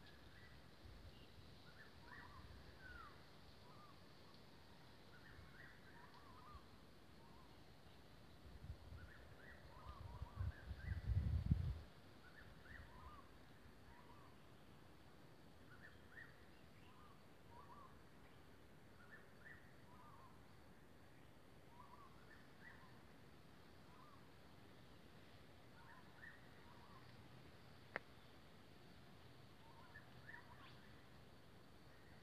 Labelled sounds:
Elegant Pitta (Pitta elegans)